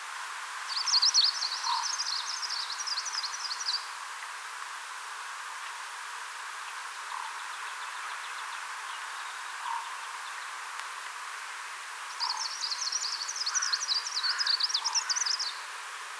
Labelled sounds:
Two-barred Warbler (Phylloscopus plumbeitarsus)
- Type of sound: song
- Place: Baikal Ringing Station, Tankhoy, Irkutsk, Russian Federation
- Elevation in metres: 440
- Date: 2018-06-09 08:56